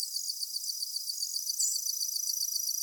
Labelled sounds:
White-throated Sparrow (Zonotrichia albicollis)
- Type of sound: flight call
- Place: Ernest Oros Nature Preserve, Avenel, New Jersey, United States
- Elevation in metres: 0
- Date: 2021-10-30 08:00